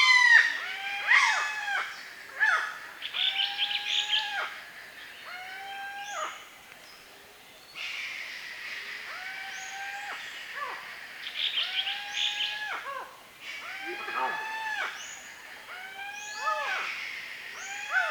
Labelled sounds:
Lesser Fish Eagle (Haliaeetus humilis)
- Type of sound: call